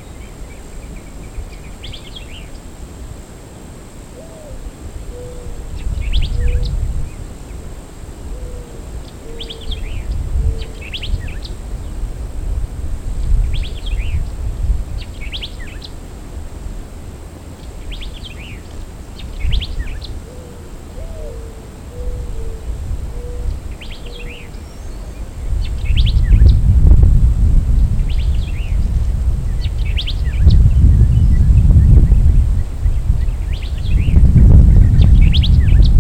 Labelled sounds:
White-eyed Vireo (Vireo griseus)
- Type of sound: song